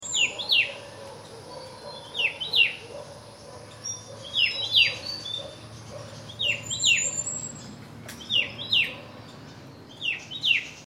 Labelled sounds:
Temminck's Babbler (Pellorneum pyrrogenys)
- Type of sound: song
- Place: Ranau, Ranau, Sabah, Malaysia
- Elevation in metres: 1600
- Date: 2014-06-17 06:00
- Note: The birds were seen at Jresidence (300 m. from Kinabalu HQ)